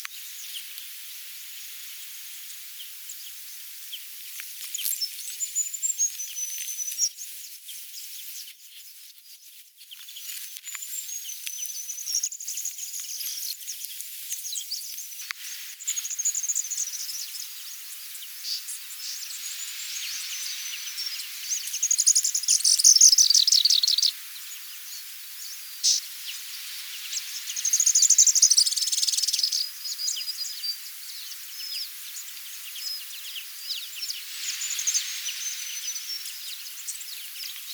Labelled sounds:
Splendid Fairywren (Malurus splendens)
- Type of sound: song
- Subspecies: splendens
- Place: Waychinicup National Park, near Cheynes Beach, Western Australia, Australia
- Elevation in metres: 30
- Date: 2018-12-04 09:30
- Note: Single individual from 10 meters away, 2.5 km from main road. Edited modestly with high pass filter at 3000 Hz to reduce noise of ocean waves behind. Bird song is above 4000 Hz